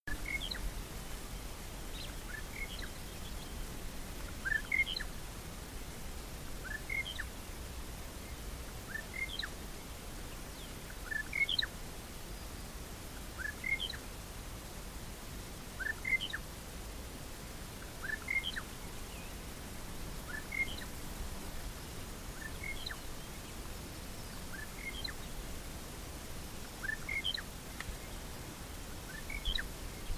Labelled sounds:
Monotonous Lark (Mirafra passerina)
- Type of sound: song
- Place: Camdeboo Local Municipality (near Kendrew), Western District, Eastern Cape, South Africa
- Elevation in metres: 650
- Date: 2022-01-07 08:00